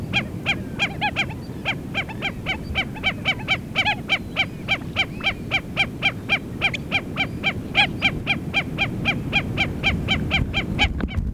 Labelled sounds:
White-backed Stilt (Himantopus melanurus)
- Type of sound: call
- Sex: male
- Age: adult
- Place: Casablanca, Valparaiso, Valparaíso, Chile
- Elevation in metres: 10
- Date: 2023-01-08 09:00